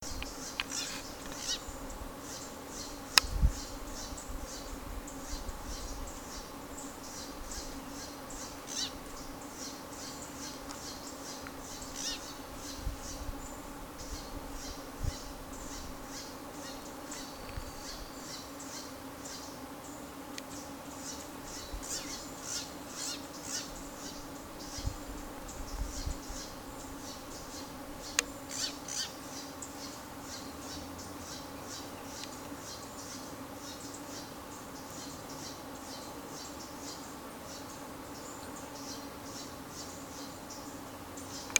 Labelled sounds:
Rufous-browed Wren (Troglodytes rufociliatus)
- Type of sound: call
- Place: Finca El Pilar, San Cristobal El Bajo, Sacatepequez, Guatemala
- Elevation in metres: 1700
- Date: 2016-12-04 09:30